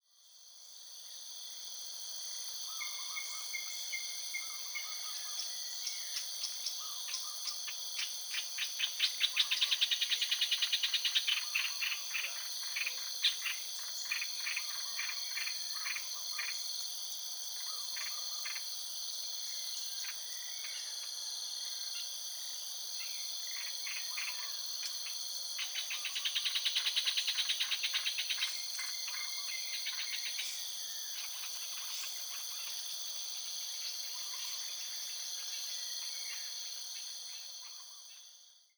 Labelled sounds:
Streak-eared Bulbul (Pycnonotus conradi)
- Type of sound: call, subsong
- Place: Cat Tien National Park, Đồng Nai, Vietnam
- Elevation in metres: 150
- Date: 2022-09-24 06:30